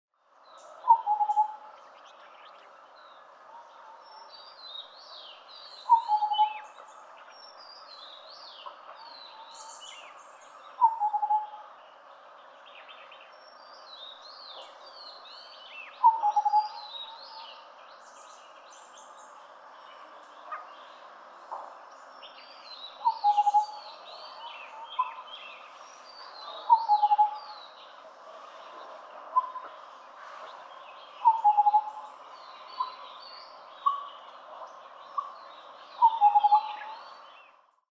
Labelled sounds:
Indian Scimitar Babbler (Pomatorhinus horsfieldii)
- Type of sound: song
- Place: Munnar, Idukki County, Kerala, India
- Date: 2017-04-15 6:40